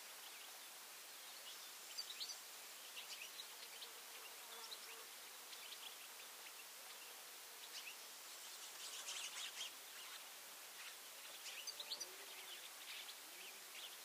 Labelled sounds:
European Goldfinch (Carduelis carduelis)